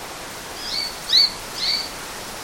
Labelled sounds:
Hawaii Amakihi (Chlorodrepanis virens)
- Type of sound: call
- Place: Mauna Loa rd above Kipuka Ki, Hawaii (Big island), United States
- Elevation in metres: 1700
- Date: 2017-08-12 11:31
- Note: Amakihi seen at the site and recorded immediately after this call was recorded, but that doesn't necessarily mean that this is Amakihi too. Sony PCM-M10 internal microphones with Reinhardt windscreen